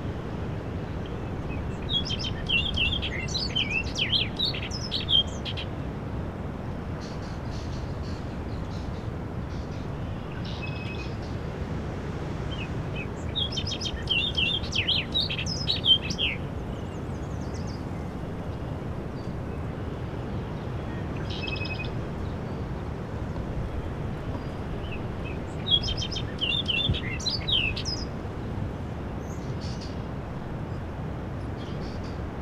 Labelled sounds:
Orchard Oriole (Icterus spurius)
- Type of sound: song